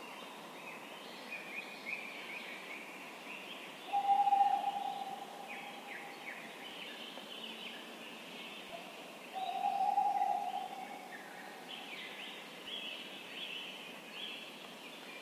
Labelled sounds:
Tawny Owl (Strix aluco)
- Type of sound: song